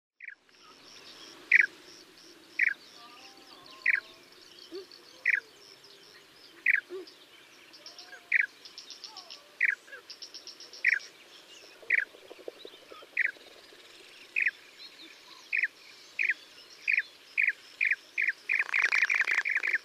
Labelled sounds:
Little Rush Warbler (Bradypterus baboecala)
- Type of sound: song
- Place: Wakkerstroom area, Kwazulu-Natal, South Africa
- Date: 2014-11-06 11:00